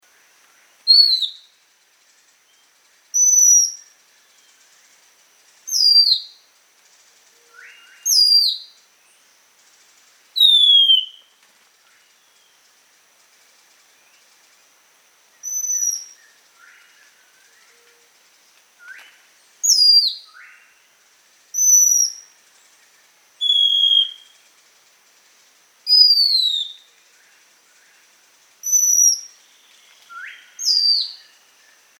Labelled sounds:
Plumbeous-backed Thrush (Turdus reevei)
- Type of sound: song
- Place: Jorupe NR, Loja, Ecuador
- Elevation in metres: 650
- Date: 2018-03-26